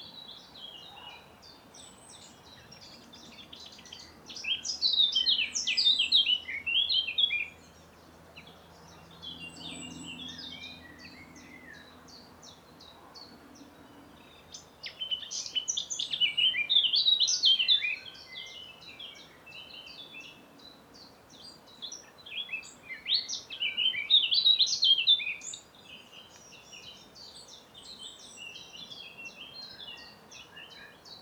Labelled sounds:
Eurasian Blackcap (Sylvia atricapilla)